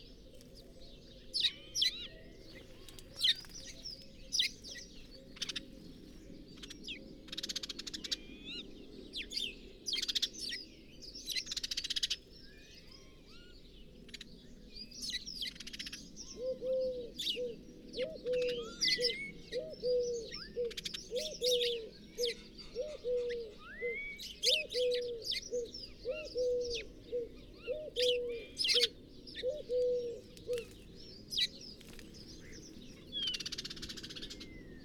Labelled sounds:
House Sparrow (Passer domesticus)
- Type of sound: call